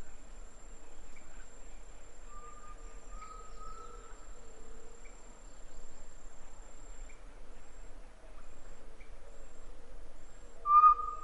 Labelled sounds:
Undulated Tinamou (Crypturellus undulatus)
- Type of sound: song